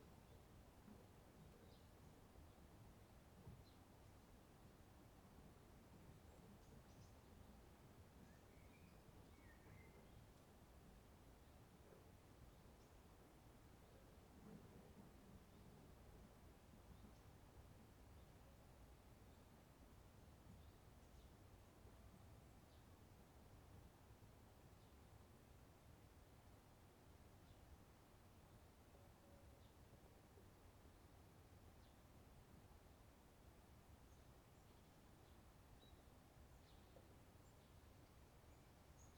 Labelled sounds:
Common Chiffchaff (Phylloscopus collybita)